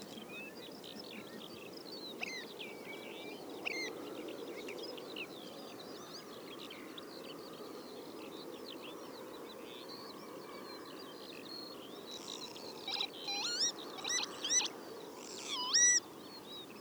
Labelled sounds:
Northern Lapwing (Vanellus vanellus)
- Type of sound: song